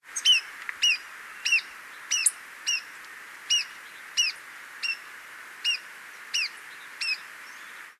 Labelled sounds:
Creamy-crested Spinetail (Cranioleuca albicapilla)
- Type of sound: call
- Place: Apaya-Andamarca road, Junín, Peru
- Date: 2008-08-05 16:30
- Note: ID certainty 100%. (Archiv. tape 537 side A track 157 seq. A)